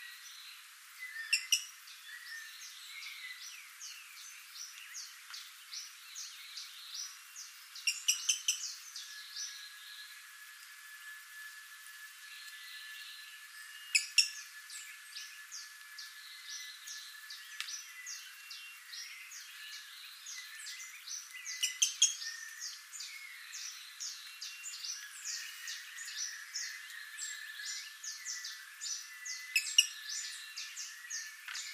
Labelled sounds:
Brown-breasted Bamboo Tyrant (Hemitriccus obsoletus)
- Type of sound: call